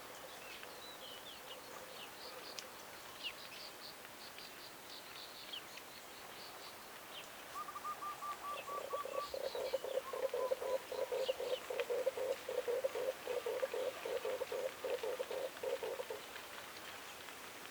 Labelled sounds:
Red Collared Dove (Streptopelia tranquebarica)
- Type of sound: song